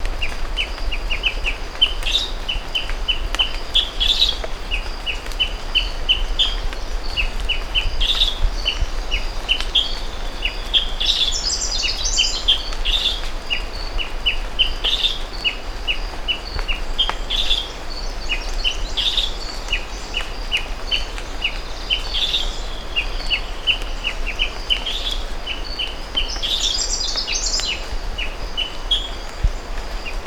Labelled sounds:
Malagasy Bulbul (Hypsipetes madagascariensis)
- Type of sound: song
- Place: Antsirabe, Sambava, Antsiranana Province, Madagascar
- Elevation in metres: 480
- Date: 2020-10-23 9:45